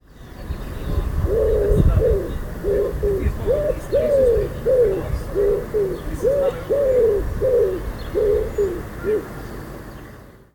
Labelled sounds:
Common Wood Pigeon (Columba palumbus)
- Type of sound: song
- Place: Turku, Southwest Finland, Finland
- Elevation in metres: 20
- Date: 2021-05-11 20:05